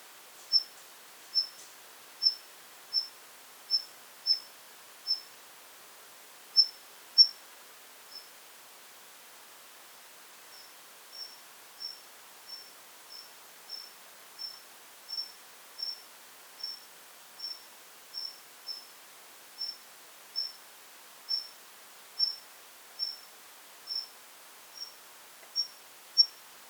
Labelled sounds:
Daurian Redstart (Phoenicurus auroreus)
- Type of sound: call